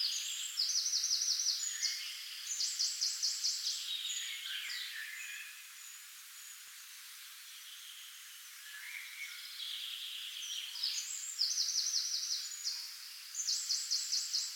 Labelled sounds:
Eurasian Wren (Troglodytes troglodytes)
- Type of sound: song